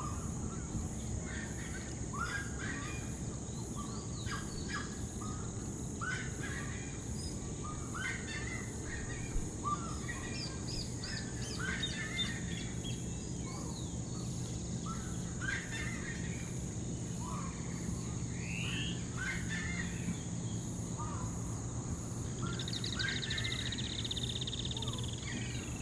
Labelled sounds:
Giant Wood Rail (Aramides ypecaha)
- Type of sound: song